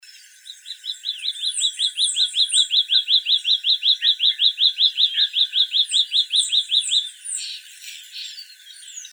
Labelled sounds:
Scrub Greenlet (Hylophilus flavipes)
- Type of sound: song
- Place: Piscicola NY, Colombia
- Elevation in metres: 900
- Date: 2020-09-13 10:30